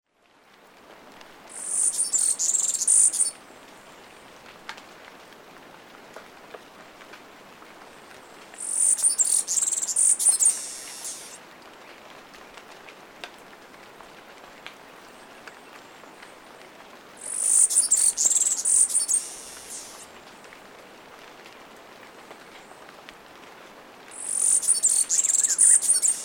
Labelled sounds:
Slaty Finch (Haplospiza rustica)
- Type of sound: song
- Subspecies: rustica
- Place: Zamora-Chinchipe: Tapichalaca reserve, Ecuador
- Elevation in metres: 2550